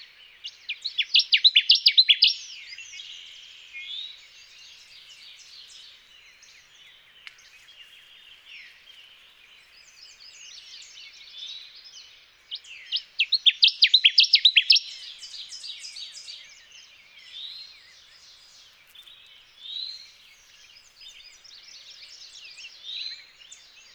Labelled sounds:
Connecticut Warbler (Oporornis agilis)